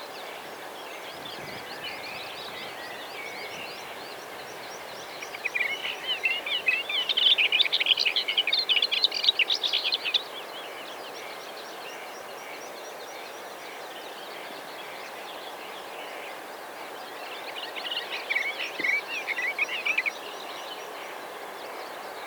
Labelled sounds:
Booted Warbler (Iduna caligata)
- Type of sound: song